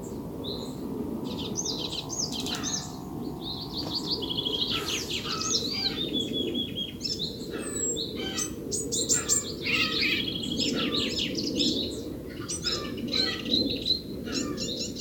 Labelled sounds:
Icterine Warbler (Hippolais icterina)
- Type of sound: song